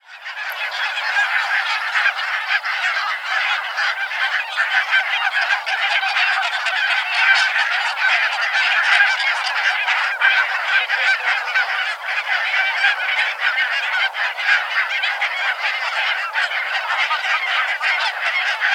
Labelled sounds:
Barnacle Goose (Branta leucopsis)
- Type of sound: flight call
- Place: Helmsand, Elpersbüttel, Dithmarschen, Germany
- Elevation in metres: 0
- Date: 2011-10-17
- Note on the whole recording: near the shore of the wadden sea, a big flock flying